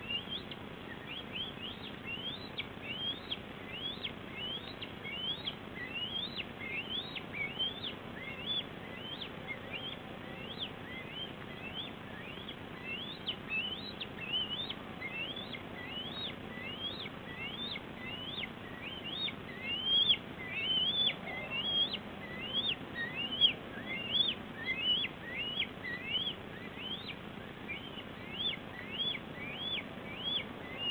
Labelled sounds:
Crested Honey Buzzard (Pernis ptilorhynchus)
- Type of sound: begging call